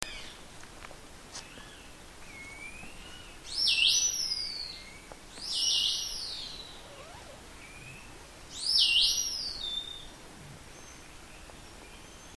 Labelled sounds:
Dusky Piha (Lipaugus fuscocinereus)
- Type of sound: song
- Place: La Aurora, Galan, Yariguies, Santander, Colombia
- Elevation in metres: 2700
- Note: A pair duetting